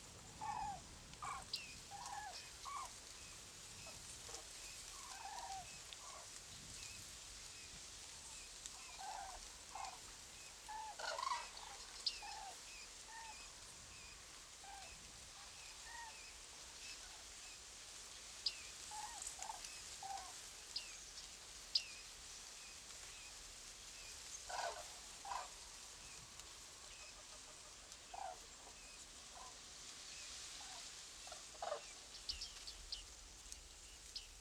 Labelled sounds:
Bearded Reedling (Panurus biarmicus)